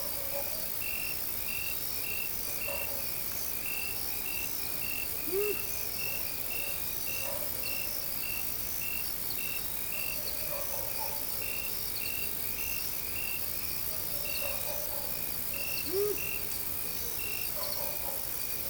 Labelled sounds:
Stygian Owl (Asio stygius)
- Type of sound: song